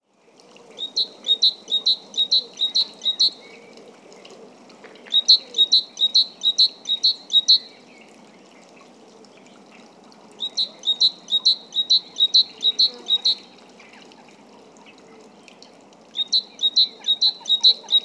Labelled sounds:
Great Tit (Parus major)
- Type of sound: song
- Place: Cordes-sur-Ciel, Tarn, Occitanie, France
- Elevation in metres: 260
- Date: 2020-03-21 18:10